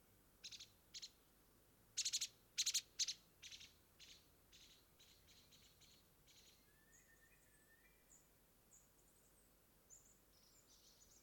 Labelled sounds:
Song Thrush (Turdus philomelos)
- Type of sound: alarm call, song
- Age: adult
- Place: Kinloch, Isle of Rum, Scotland, United Kingdom
- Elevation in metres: 10
- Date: 2021-04-03 20:52